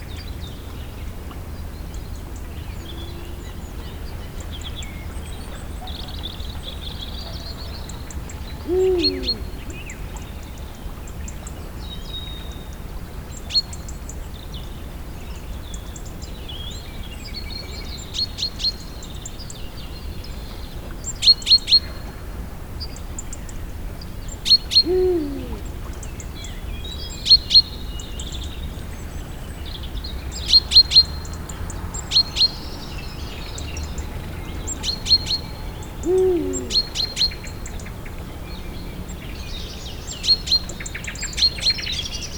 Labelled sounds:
Eurasian Eagle-Owl (Bubo bubo)